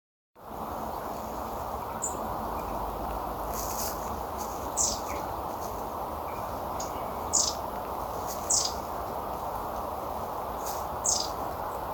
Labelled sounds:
Long-tailed Tit (Aegithalos caudatus)
- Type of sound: call
- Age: adult
- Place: Arrondissement Antwerpen (near Wommelgem), Antwerp, Flanders, Belgium
- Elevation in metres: 0
- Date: 2019-11-24 11:18
- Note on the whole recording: Normalised at -3dB, High pass filter (1200Hz) applied